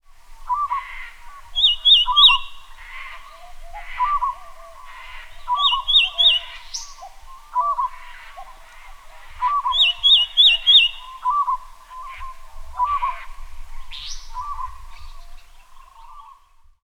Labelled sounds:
Leaden Flycatcher (Myiagra rubecula)
- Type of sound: song
- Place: Kakadu, West Arnhem Shire, Northern Territory, Australia
- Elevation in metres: 50
- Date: 2014-07-12 07:00